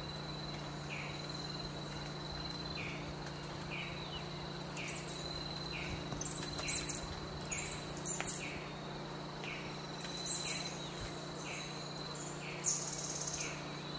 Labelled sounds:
Cinnamon Flycatcher (Pyrrhomyias cinnamomeus)
- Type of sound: trill